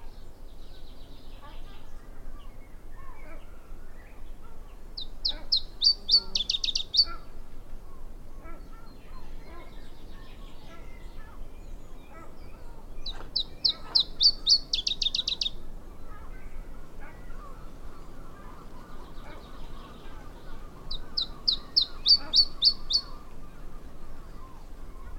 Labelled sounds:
Iberian Chiffchaff (Phylloscopus ibericus)
- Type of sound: song